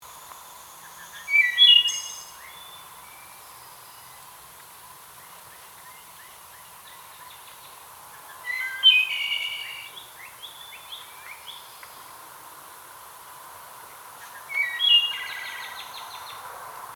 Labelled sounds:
Wood Thrush (Hylocichla mustelina)
- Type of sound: song
- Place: Tama (near Burlington), Des Moines, Iowa, United States
- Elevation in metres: 220
- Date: 2020-07-24 18:00